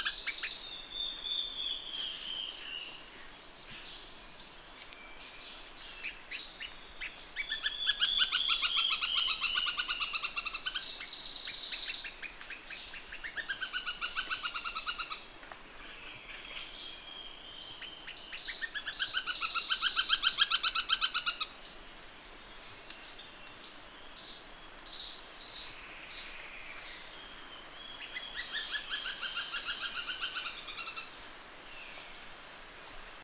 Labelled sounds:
Rufous-tailed Foliage-gleaner (Anabacerthia ruficaudata)
- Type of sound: dawn song